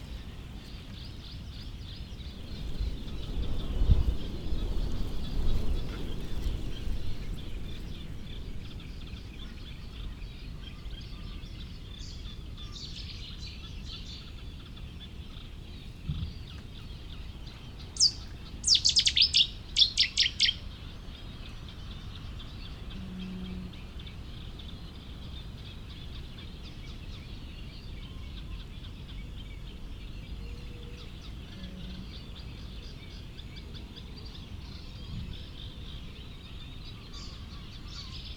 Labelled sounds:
Cetti's Warbler (Cettia cetti)
- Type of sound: song